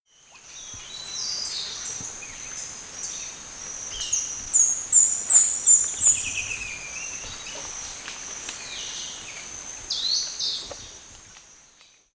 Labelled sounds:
Speckled Spinetail (Cranioleuca gutturata)
- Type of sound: song
- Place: Montsinéry-Tonnegrande, Rivière des Cascades, French Guiana
- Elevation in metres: 10
- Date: 2020-06-25 10:00